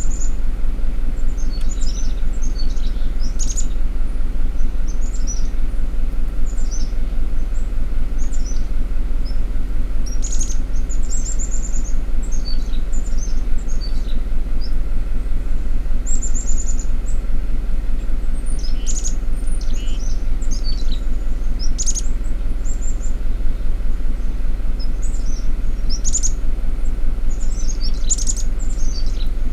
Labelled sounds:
Black-capped Chickadee (Poecile atricapillus)
- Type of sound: call